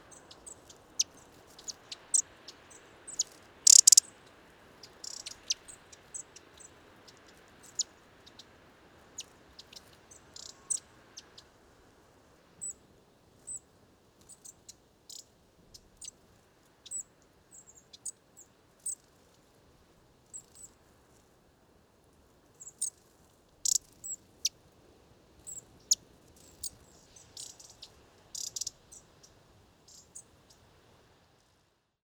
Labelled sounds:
Black-throated Bushtit (Aegithalos concinnus)
- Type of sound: call